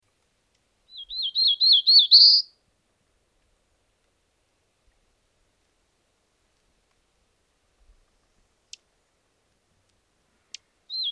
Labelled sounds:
Black-throated Blue Warbler (Setophaga caerulescens)
- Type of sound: song
- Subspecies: caerulescens
- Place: Presque Isle, Aroostook Co., Maine, United States
- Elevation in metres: 220
- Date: 2010-05-12 11:30